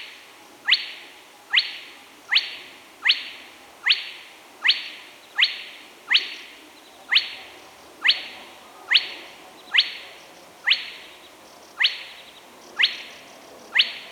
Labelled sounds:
Spotted Crake (Porzana porzana)
- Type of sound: song